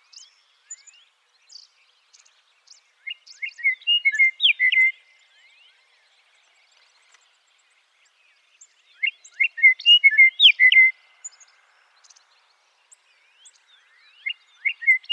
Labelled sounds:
Scott's Oriole (Icterus parisorum)
- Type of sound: dawn song